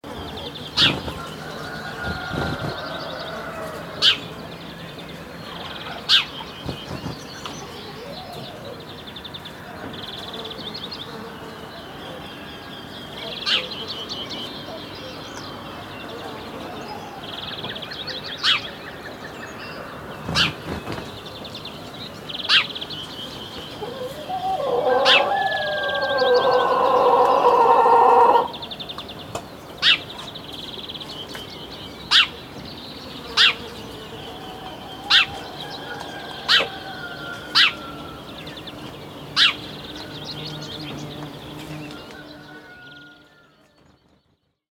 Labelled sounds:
House Sparrow (Passer domesticus)
- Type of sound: call
- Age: adult
- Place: Gmina Cyców, łęczyński, Lubelskie, Poland
- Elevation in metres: 170
- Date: 2021-05-15 04:00